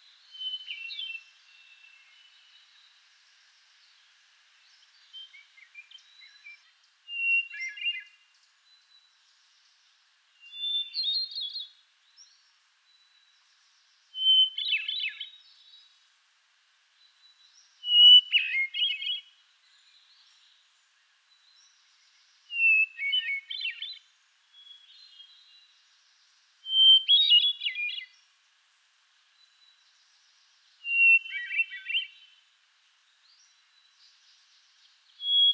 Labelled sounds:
Hermit Thrush (Catharus guttatus)
- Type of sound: song